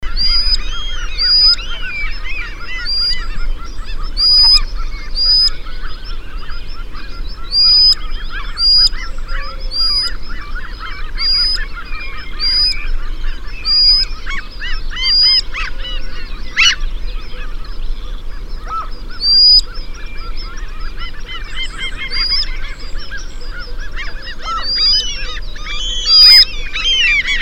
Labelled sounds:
Common Sandpiper (Actitis hypoleucos)
- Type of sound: call, song
- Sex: female, male
- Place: Dervaig, Argyll and Bute, Scotland, United Kingdom
- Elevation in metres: 0
- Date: 2009-04-26 07:11
- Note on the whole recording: Common sandpiper soundscape ... parabolic ... pair calling